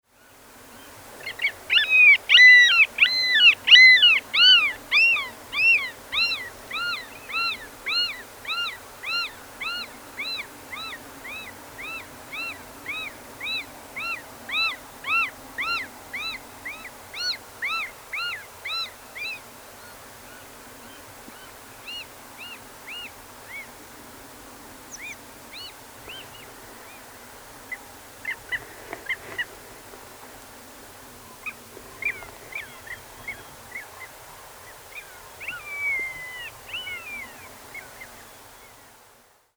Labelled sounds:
Long-tailed Jaeger (Stercorarius longicaudus)
- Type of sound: song
- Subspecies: pallescens
- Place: Trevozhnaya, Golden Ridge, Anadyrsky District, Chukotka Autonomous Okrug, Russian Federation
- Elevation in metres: 190
- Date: 2017-06-14 09:30